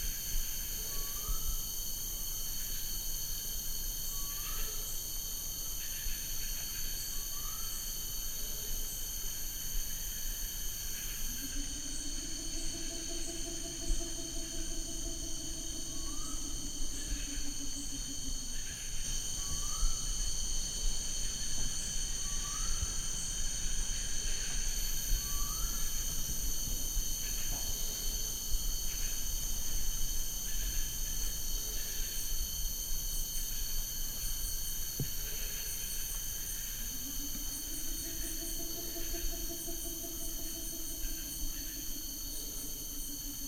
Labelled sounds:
Seram Boobook (Ninox squamipila)
- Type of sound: song